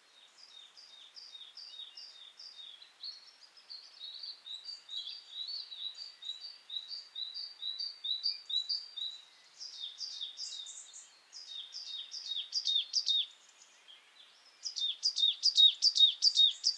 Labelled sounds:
Great Tit (Parus major)
- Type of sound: song